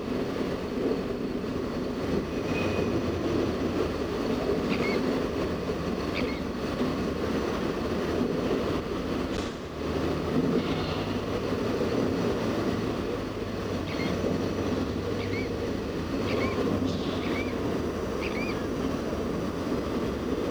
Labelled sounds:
Sandwich Tern (Thalasseus sandvicensis)
- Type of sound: nocturnal flight call
- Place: Plaça Vila VNG - Catalunya, Spain
- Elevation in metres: 20
- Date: 2024-04-15 22:30